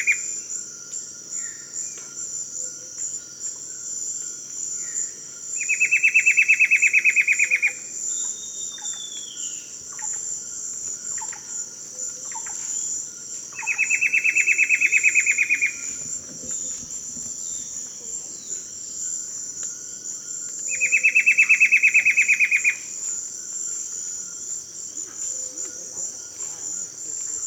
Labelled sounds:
Tapajos Fire-eye (Pyriglena similis)
- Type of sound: song